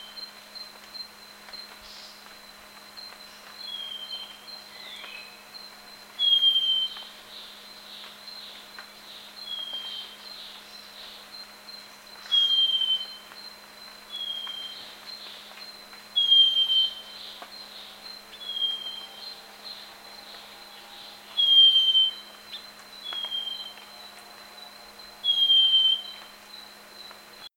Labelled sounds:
Eyebrowed Wren-Babbler (Napothera epilepidota)
- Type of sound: song